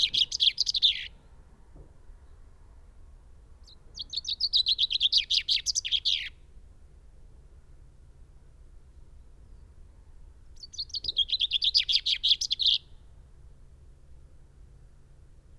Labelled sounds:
Common Chaffinch (Fringilla coelebs)
- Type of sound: song